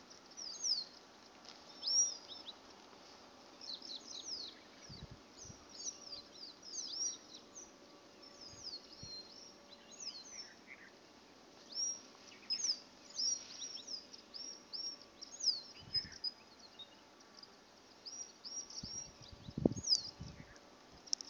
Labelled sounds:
Red Avadavat (Amandava amandava)
- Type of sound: call